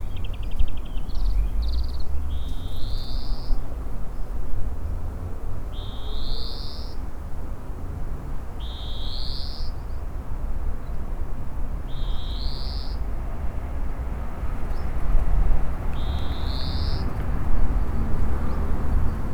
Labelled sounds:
European Greenfinch (Chloris chloris)
- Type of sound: call, song
- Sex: male
- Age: adult
- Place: La Cruz Chica (La Laguna), Tenerife, Canary Islands, Spain
- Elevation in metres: 650
- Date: 2023-06-12 13:30
- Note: There is some background sound from a road and nearby houses